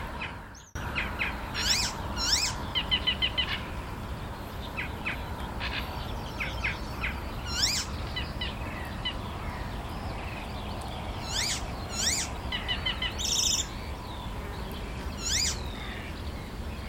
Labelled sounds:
Icterine Warbler (Hippolais icterina)
- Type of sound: song
- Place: Berlin, Berlin, Germany
- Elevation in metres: 70
- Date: 2007-05-04 00:00